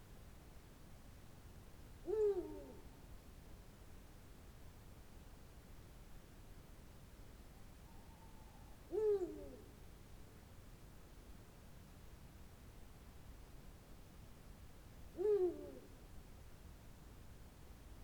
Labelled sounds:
Eurasian Eagle-Owl (Bubo bubo)
- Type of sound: song